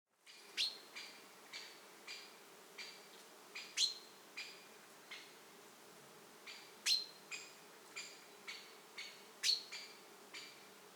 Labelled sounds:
Common Chaffinch (Fringilla coelebs)
- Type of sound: call
- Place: Sainte-Colombe-sur-Guette, Aude, Occitanie, France
- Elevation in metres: 1300
- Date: 2022-10-30 17:15